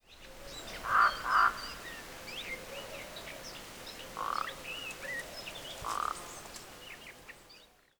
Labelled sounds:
Brown-necked Raven (Corvus ruficollis)
- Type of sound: call
- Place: Ksar Ghilane Oasis, Douz, Kébili, Tunisia
- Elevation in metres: 220
- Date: 2016-02-15 16:50